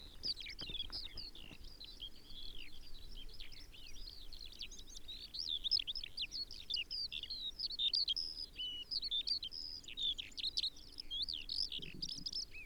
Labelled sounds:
Eurasian Skylark (Alauda arvensis)
- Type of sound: song
- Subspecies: arvensis
- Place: Ryedale District (near West Lutton), North Yorkshire, England, United Kingdom
- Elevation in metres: 90
- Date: 2021-07-14 06:07